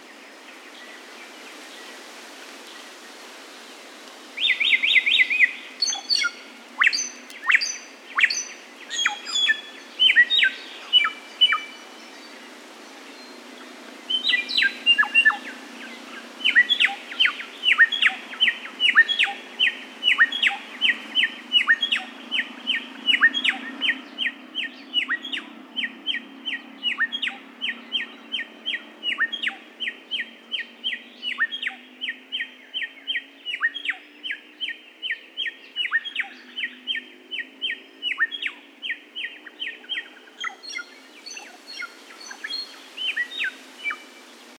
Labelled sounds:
Bare-throated Whistler (Pachycephala nudigula)
- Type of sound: song